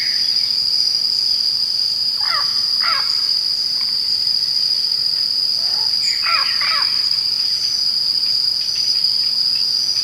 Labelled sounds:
Turquoise-fronted Amazon (Amazona aestiva)
- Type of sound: call